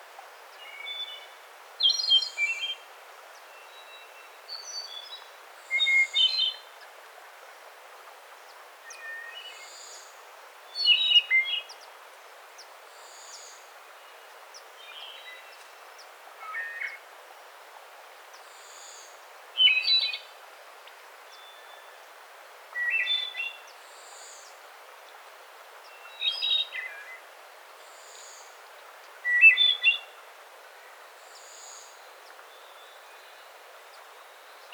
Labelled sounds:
Ruddy-capped Nightingale-Thrush (Catharus frantzii)
- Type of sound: song